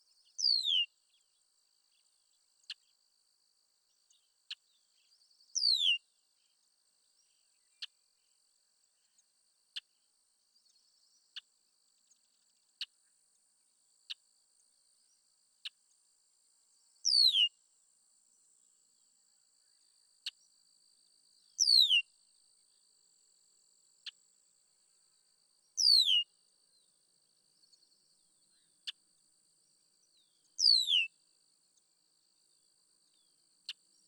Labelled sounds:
Red-winged Blackbird (Agelaius phoeniceus)
- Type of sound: call